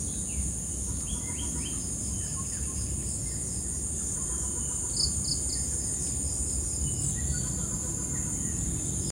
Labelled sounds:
Red-legged Crake (Rallina fasciata)
- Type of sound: call
- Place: Sibu Lake Garden, Bahagian Sibu, Sarawak, Malaysia
- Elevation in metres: 20
- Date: 2018-12-12 07:08